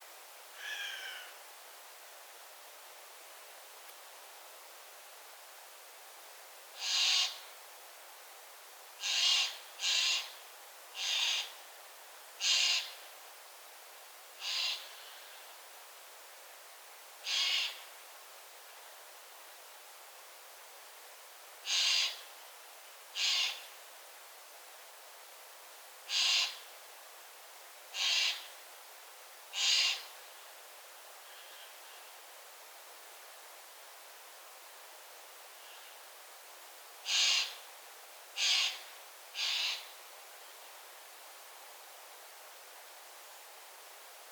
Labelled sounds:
Eurasian Jay (Garrulus glandarius)
- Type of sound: call
- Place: Stadtwald Augsburg, WEST OF LANGES GERÄUMT, Germany
- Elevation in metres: 500
- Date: 2015-07-19 05:30
- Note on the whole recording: in mixed forest -- 'sound was trapped'